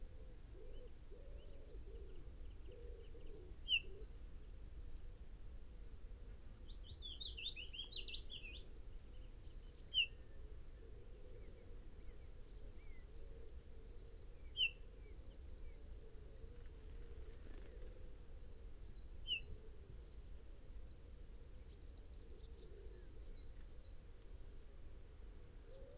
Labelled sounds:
Eurasian Bullfinch (Pyrrhula pyrrhula)
- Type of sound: call
- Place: Ryedale District (near West Lutton), North Yorkshire, England, United Kingdom
- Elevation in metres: 100
- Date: 2018-07-24 06:32